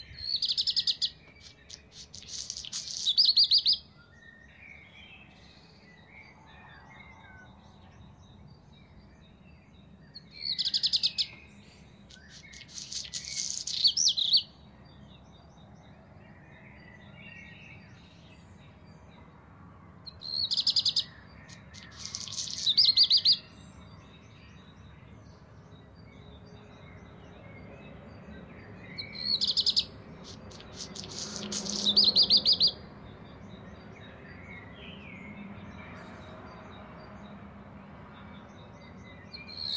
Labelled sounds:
Black Redstart (Phoenicurus ochruros)
- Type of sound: song